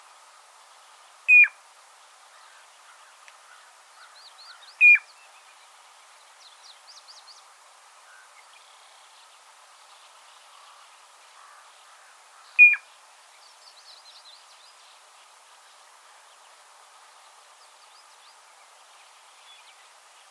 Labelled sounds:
Piping Plover (Charadrius melodus)
- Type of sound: call
- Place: Loreburn No. 254 (near Loreburn), Division No. 11, Saskatchewan, Canada
- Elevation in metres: 550
- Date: 2016-07-17 7:24